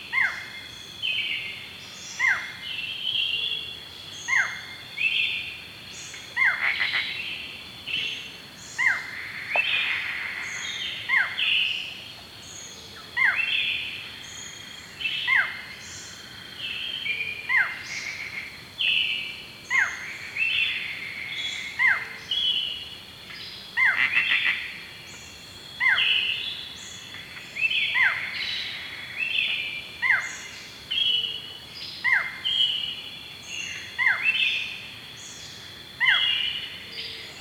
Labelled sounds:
Barred Forest Falcon (Micrastur ruficollis)
- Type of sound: song